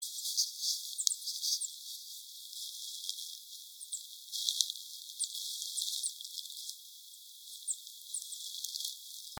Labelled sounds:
Rock Bunting (Emberiza cia)
- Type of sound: call
- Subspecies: prageri
- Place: Elbrusskiy rayon, Kabardino-Balkarskaya Republits, Russian Federation
- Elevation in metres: 1500
- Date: 2016-10-13 08:00